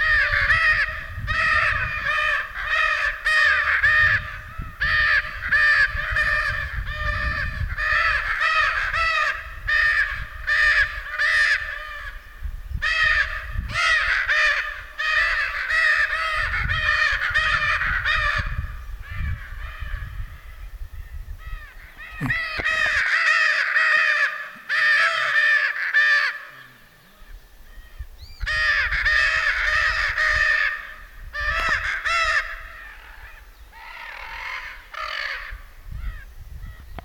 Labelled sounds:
Lear's Macaw (Anodorhynchus leari)
- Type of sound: call